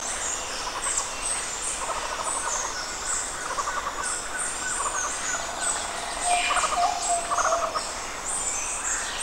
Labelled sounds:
Slaty-tailed Trogon (Trogon massena)
- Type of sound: call
- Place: Bonampak, Chiapas, Mexico
- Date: 2003-04-10 07:45
- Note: ID certainty 90%. (Archiv. tape 163 side B track 20 seq. B)